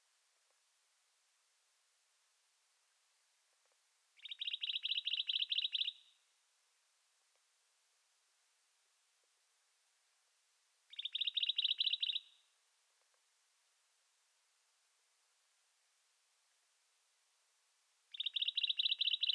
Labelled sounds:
Juniper Titmouse (Baeolophus ridgwayi)